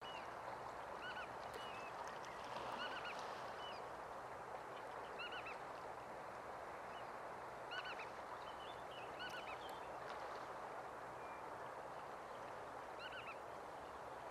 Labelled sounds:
Bar-tailed Godwit (Limosa lapponica)
- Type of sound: flight call
- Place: Îles Chausey, Granville, Manche, Normandie, France
- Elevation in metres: 10
- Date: 2022-05-13 08:00